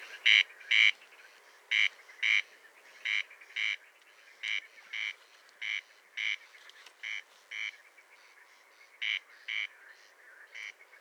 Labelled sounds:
Corn Crake (Crex crex)
- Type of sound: song
- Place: Tiercé, Maine-et-Loire, Pays de la Loire, France
- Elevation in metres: 20
- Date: 2019-05-25 02:00